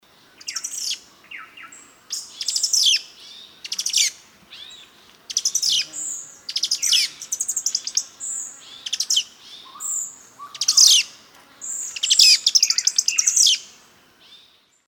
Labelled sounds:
Olive-green Tanager (Orthogonys chloricterus)
- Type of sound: song
- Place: Intervales State Park. Mirante, Brazil
- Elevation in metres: 900
- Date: 2007-12-16 11:30
- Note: Humid forest. Calls by one bird of a flock in the canopy